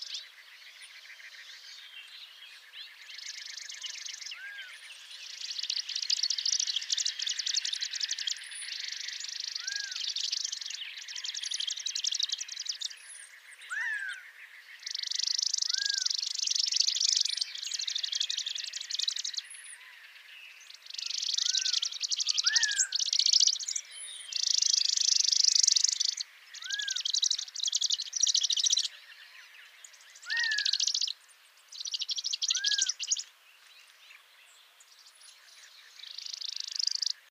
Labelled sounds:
Chipping Sparrow (Spizella passerina)
- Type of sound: song